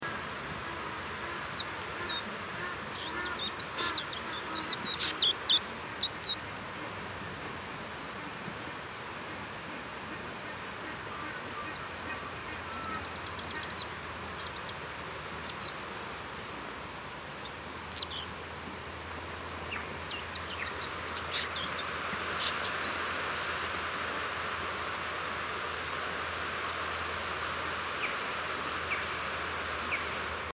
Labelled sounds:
Superb Fairywren (Malurus cyaneus)
- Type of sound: call
- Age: adult
- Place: Eugenana, Devonport City Council, Tasmania, Australia
- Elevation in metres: 30
- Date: 2020-06-11 09:00
- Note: 3 birds moving through some trees